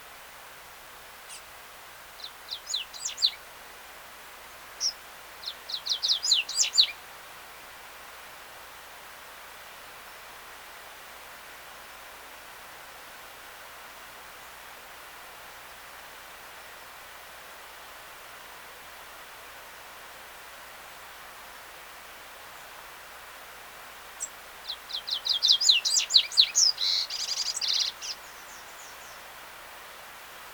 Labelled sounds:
Yellow-bellied Seedeater (Sporophila nigricollis)
- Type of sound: call, song
- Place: Parque Regional Barbas-Bremen, Filandia, Quindio. Sector Bremen-La Popa, Colombia
- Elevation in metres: 1850
- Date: 2007-12-02 11:00